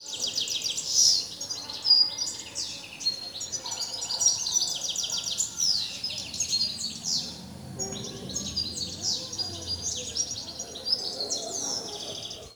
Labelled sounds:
European Goldfinch (Carduelis carduelis)
- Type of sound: song
- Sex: male
- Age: adult
- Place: Cossato, Provincia di Biella, Piemonte, Italy
- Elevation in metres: 260
- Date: 2023-07-02 20:30